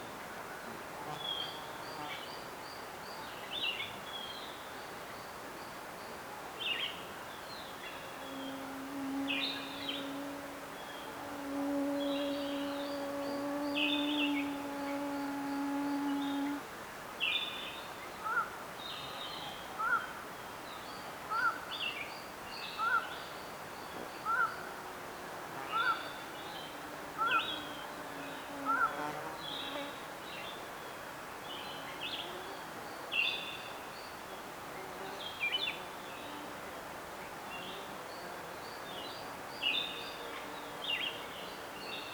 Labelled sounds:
Highland Tinamou (Nothocercus bonapartei)
- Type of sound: song